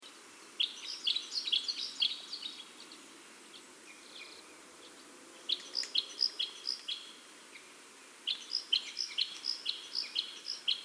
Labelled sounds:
Red Crossbill (Loxia curvirostra)
- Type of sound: call, song, excitement call
- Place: Stange, Hedmark, Norway
- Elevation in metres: 150
- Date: 2020-03-12 09:35